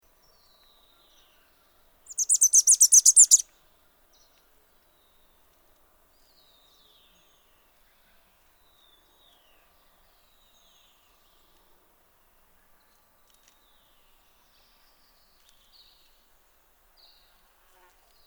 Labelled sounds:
Tamarugo Conebill (Conirostrum tamarugense)
- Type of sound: song
- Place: Chaca Valley, XV Region, Chile
- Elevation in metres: 120
- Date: 2011-11-19 07:20